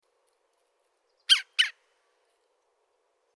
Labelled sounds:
European Green Woodpecker (Picus viridis)
- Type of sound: alarm call
- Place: Goedereede, Goeree-Overflakkee, Zuid-Holland, Netherlands
- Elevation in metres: 0
- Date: 2019-07-30 08:00